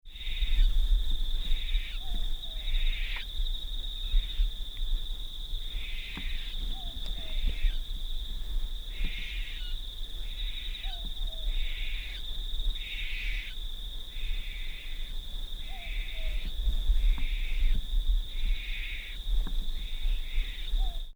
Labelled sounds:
Eastern Barn Owl (Tyto javanica)
- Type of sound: call
- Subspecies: delicatula
- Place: Glen Davis, New South Wales, Australia
- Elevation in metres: 280
- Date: 2015-04-11 20:00